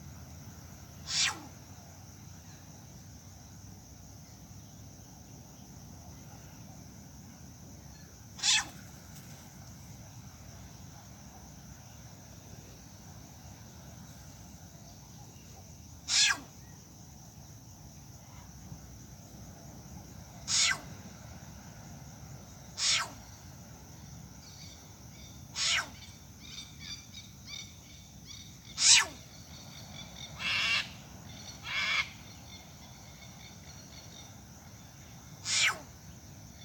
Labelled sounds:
Pheasant Coucal (Centropus phasianinus)
- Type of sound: call
- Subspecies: melanurus
- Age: adult
- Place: Tiwi, City of Darwin, Northern Territory, Australia
- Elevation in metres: 10
- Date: 2022-04-13 17:24
- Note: calls made from solitary foraging bird; foraging in casuarina tree, about 5m off ground